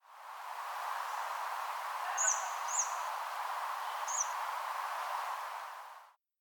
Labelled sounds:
Hawfinch (Coccothraustes coccothraustes)
- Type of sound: flight call
- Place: Stockholm, Stockholm Municipality, Stockholms län, Sweden
- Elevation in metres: 40
- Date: 2020-08-21 06:30